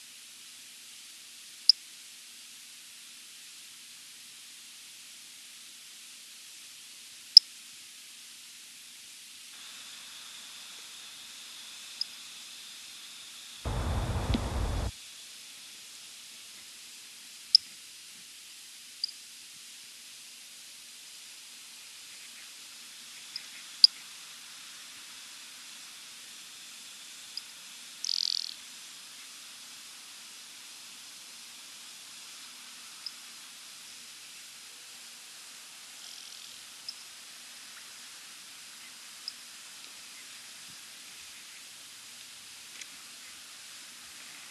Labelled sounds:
Sickle-winged Nightjar (Eleothreptus anomalus)